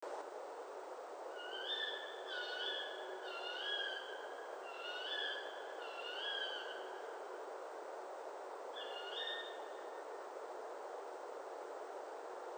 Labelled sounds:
Tawny Owl (Strix aluco)
- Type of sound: call
- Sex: female
- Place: Augsburg, Siebenbrunn-Süd north, Germany
- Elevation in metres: 500
- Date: 2016-09-15 05:00